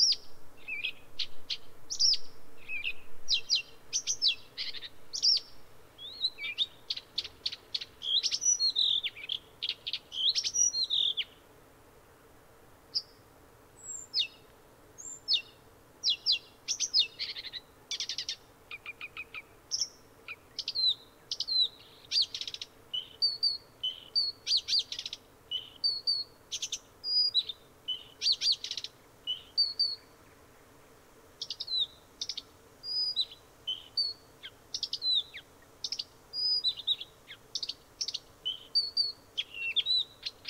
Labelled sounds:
Blyth's Reed Warbler (Acrocephalus dumetorum)